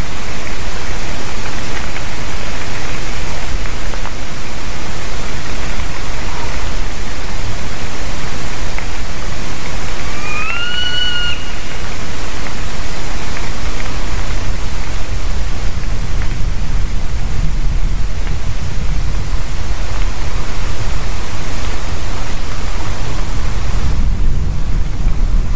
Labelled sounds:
Tawny Owl (Strix aluco)
- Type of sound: call